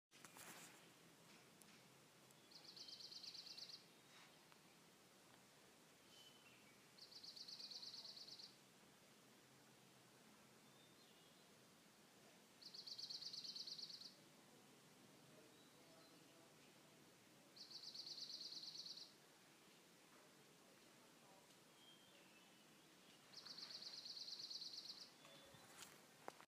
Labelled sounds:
Dark-eyed Junco (Junco hyemalis)
- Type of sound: song
- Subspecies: dorsalis
- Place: Hualapai Mountains, Mohave County, Arizona, United States
- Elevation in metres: 2200
- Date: 2015-05-24 11:30